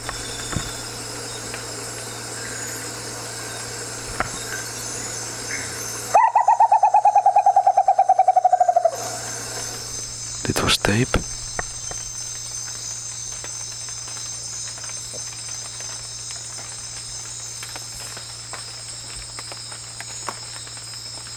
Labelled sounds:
Rufous Potoo (Nyctibius bracteatus)
- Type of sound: song
- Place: Kabalebo, Kabalebo, Sipaliwini, Suriname
- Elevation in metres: 100
- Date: 2023-02-23 20:30
- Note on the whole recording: First playing tape and at 0:26 a very weak response. In 2022 two pairs bred in this area